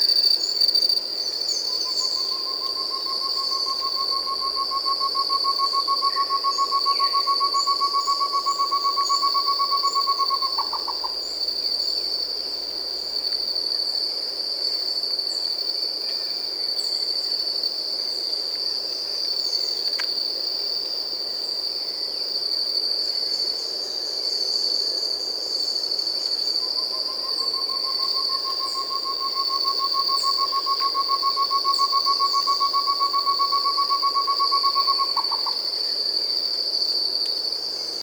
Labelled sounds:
Short-tailed Antthrush (Chamaeza campanisona)
- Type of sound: song